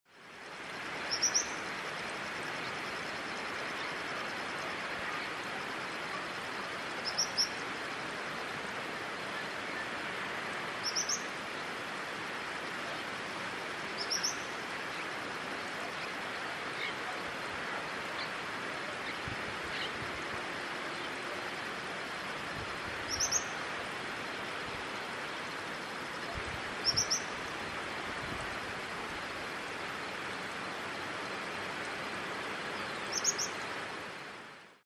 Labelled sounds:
Tropical Kingbird (Tyrannus melancholicus)
- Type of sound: call
- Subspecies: melancholicus
- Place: Cascada Velo de Novia, Zamora, Zamora Chinchipe, Ecuador
- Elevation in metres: 1500
- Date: 2011-11-11 09:00